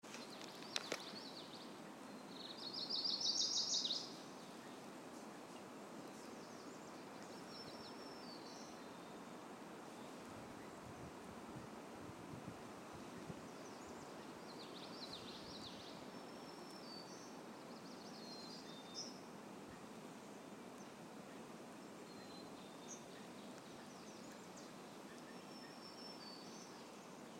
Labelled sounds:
Chestnut-sided Warbler (Setophaga pensylvanica)
- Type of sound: song, subsong
- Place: Caroline (near Brooktondale), Tompkins County, New York, United States
- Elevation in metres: 380
- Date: 2020-05-20 09:30